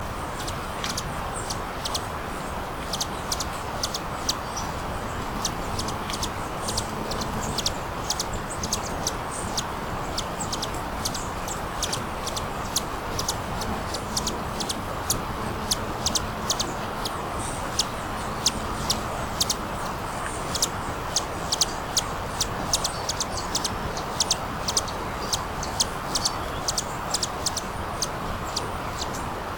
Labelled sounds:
Little Woodstar (Chaetocercus bombus)
- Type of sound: foraging call
- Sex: male
- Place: Cabanas Copalinga, Zamora, Zamora-Chinchipe, Ecuador
- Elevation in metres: 950
- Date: 2013-01-02 16:00
- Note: Foraging calls of an adult male. Foraging on Verbena flowers (Porter-weed)